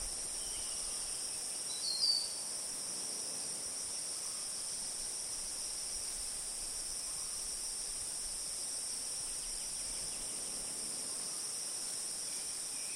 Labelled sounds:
Wallacean Cuckooshrike (Coracina personata)
- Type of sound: call
- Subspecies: personata
- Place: Mt Taur, ROmang Island, Maluku Barat Daya, Maluku, Indonesia
- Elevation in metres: 400
- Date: 2010-10-17 09:00